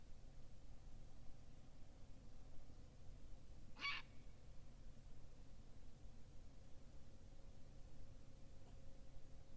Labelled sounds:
Grey Heron (Ardea cinerea)
- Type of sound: call, flight call, nocturnal flight call
- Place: Flamborough, East Riding of Yorkshire, England, United Kingdom
- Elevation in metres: 50
- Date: 2024-02-26 22:10